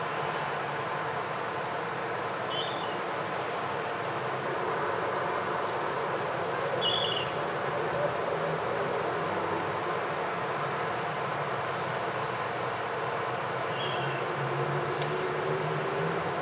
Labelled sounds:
Water Rail (Rallus aquaticus)
- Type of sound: nocturnal flight call
- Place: Montpellier, Hérault, Occitanie, France
- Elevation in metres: 40
- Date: 2023-03-24 23:44